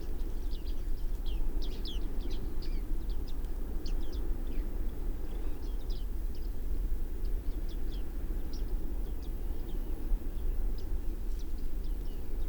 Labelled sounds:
Bearded Reedling (Panurus biarmicus)
- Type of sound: call